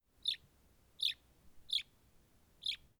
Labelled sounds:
Rufous-banded Miner (Geositta rufipennis)
- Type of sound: call, song
- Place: Minas de Paramillos, Villavicencio, Mendoza, Argentina
- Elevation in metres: 2800
- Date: 2018-10-15 07:00